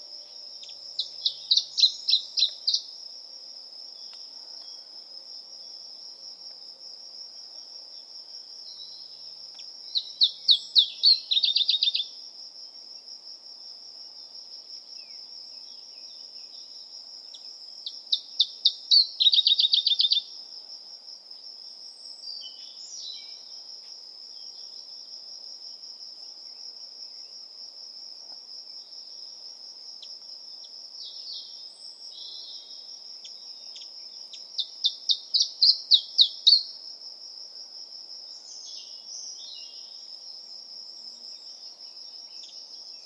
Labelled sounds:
Iberian Chiffchaff (Phylloscopus ibericus)